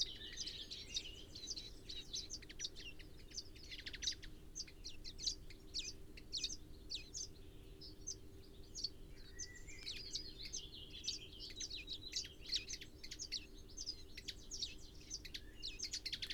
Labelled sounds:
Common Linnet (Linaria cannabina)
- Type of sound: call